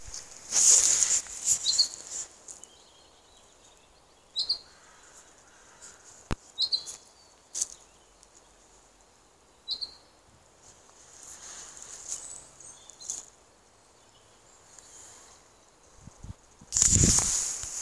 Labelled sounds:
Common Chaffinch (Fringilla coelebs)
- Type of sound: call
- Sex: male
- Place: Thetford Forest Park (near Lynford), Norfolk, England, United Kingdom
- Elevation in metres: 40
- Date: 2015-02-24 03:30
- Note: Not a call variety of Chaffinch call I have heard before and the only match I can find so far on the site is from a Swiss recording. The note is that of the 'Huit' call, but morphed into an almost alba wagtail type shape